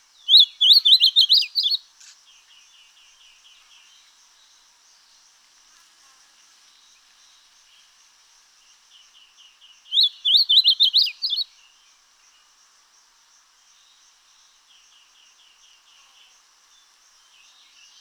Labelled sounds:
Blue Bunting (Cyanocompsa parellina)
- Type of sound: song